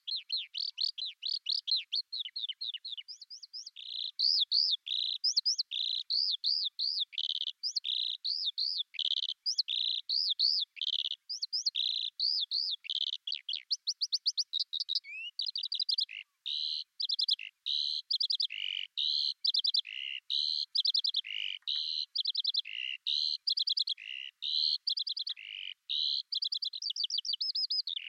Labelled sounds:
Eurasian Skylark (Alauda arvensis)
- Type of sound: song